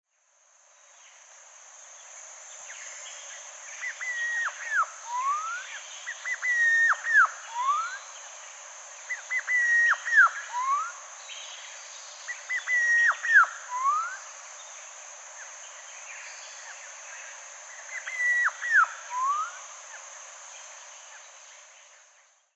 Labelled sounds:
Mao (Gymnomyza samoensis)
- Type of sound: song
- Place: Upolu, Vaisigano Valley, Afiamalu area, Western Samoa
- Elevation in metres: 700
- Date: 2012-07-18 07:55
- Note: Adult bird singing in higher strata of secondary forest. Equipment used: Telinga pro7 Stereo Dat Mic, Sound Devices 702